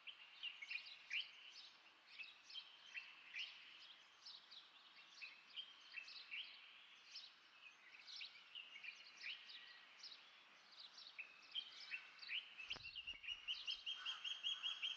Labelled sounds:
Senegal Thick-knee (Burhinus senegalensis)
- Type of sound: song